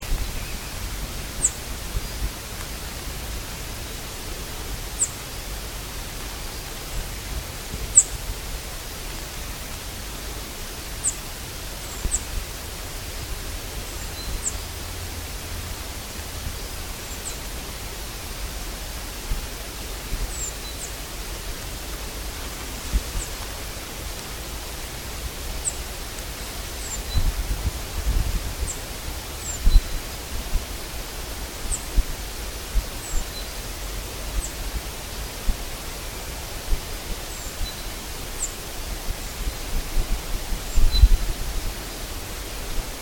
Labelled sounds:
Rock Bunting (Emberiza cia)
- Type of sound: call
- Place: Borovata gora, Strelcha, Pazardzhik Province, Bulgaria
- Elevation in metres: 480
- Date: 2015-03-02 14:32